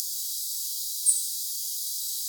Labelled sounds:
Field Sparrow (Spizella pusilla)
- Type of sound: nocturnal flight call
- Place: Rahway, Union County, New Jersey, United States
- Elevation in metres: 10
- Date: 2021-10-15 00:00